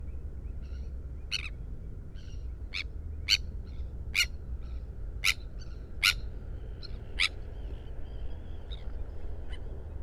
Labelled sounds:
Sandwich Tern (Thalasseus sandvicensis)
- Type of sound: flight call
- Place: Hyères, Var, Provence-Alpes-Côte d'Azur, France
- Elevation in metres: 0
- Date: 2018-05-01 11:00